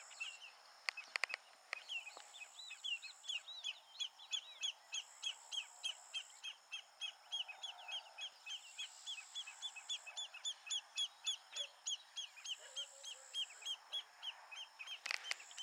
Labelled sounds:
Lesser Yellowlegs (Tringa flavipes)
- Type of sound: alarm call
- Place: Barcelona de Indios, Bolívar, Colombia
- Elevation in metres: 2
- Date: 2016-12-05 06:20
- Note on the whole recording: Alarm call from a puddle at the edge of horse pasture/wet meadow. A Greater Yellowlegs is also calling simultaneously at a slightly lower pitch